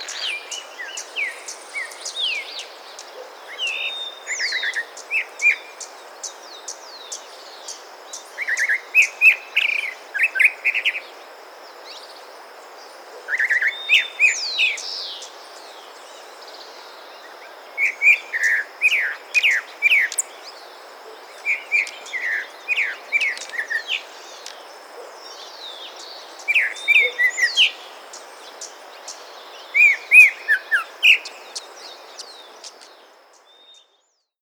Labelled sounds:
Tropical Mockingbird (Mimus gilvus)
- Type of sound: song